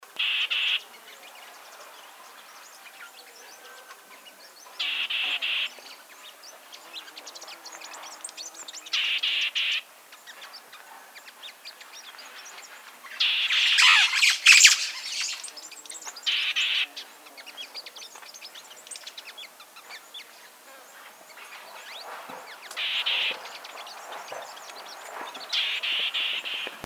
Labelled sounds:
Acacia Tit (Melaniparus thruppi)
- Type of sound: call
- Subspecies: thruppi
- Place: near Baringo Lake, Kenya
- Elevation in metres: 1000
- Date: 2018-11-20 15:16